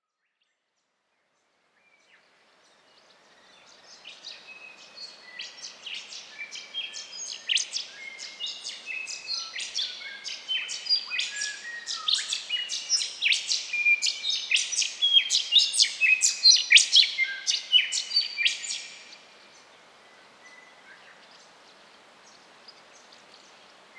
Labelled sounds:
Rufous Songlark (Cincloramphus mathewsi)
- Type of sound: call, song
- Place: Flinders Ranges, South Australia, Australia
- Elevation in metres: 280
- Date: 2016-09-03 07:30
- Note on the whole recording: Display flight song and calls